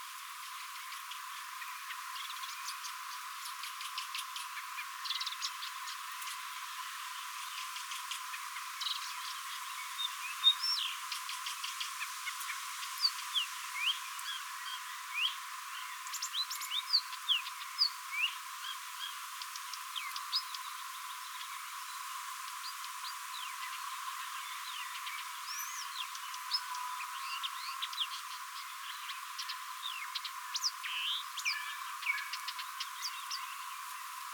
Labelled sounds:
Blyth's Reed Warbler (Acrocephalus dumetorum)
- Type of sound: song